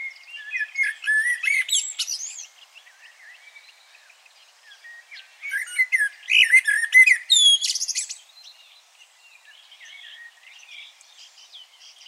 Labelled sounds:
Common Blackbird (Turdus merula)
- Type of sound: song